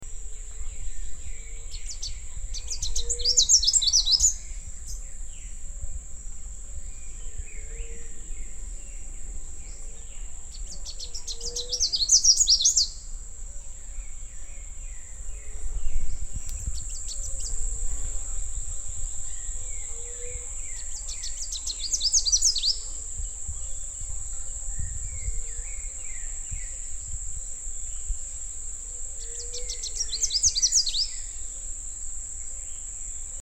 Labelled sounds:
Rufous-capped Warbler (Basileuterus rufifrons)
- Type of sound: song
- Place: P.N. Mana Dulce, Cundinamarca?, Colombia
- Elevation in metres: 500
- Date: 2008-02-18 08:45